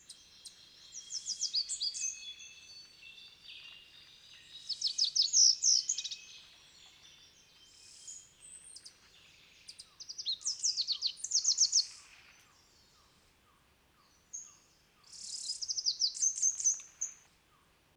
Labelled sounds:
Red Warbler (Cardellina rubra)